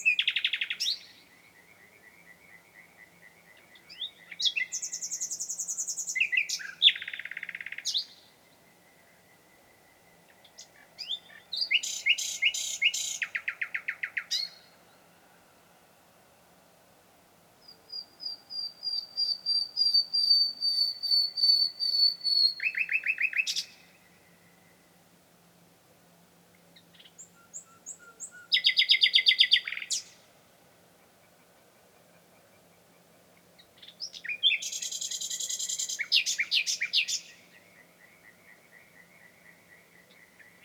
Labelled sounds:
Common Nightingale (Luscinia megarhynchos)
- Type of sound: song